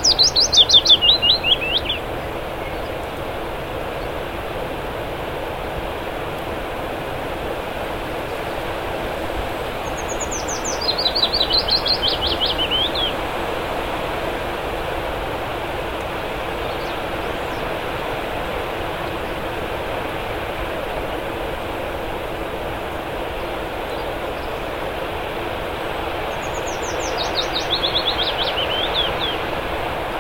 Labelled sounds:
Willow Warbler (Phylloscopus trochilus)
- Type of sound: song